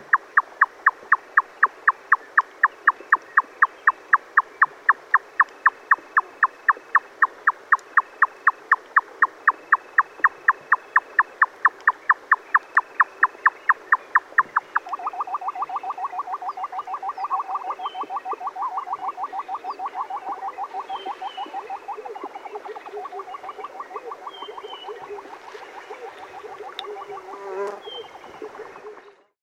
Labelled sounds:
Swamp Nightjar (Caprimulgus natalensis)